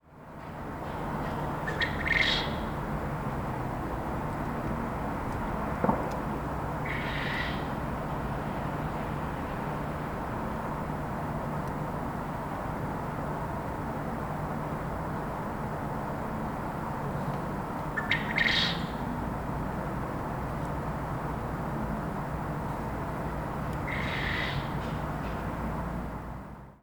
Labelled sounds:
Japanese Quail (Coturnix japonica)
- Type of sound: call
- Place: Great Britain, Norfolk, England, United Kingdom
- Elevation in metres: 10
- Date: 2020-11-07 17:00
- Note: For ages I've been hearing this sound from the window... it turns out one of the neighbours keeps Quails... if anyone has any ideas... this doesn't have to go onto the collection